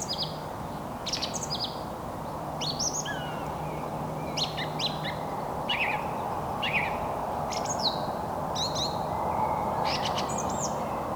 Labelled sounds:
Song Thrush (Turdus philomelos)
- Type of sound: song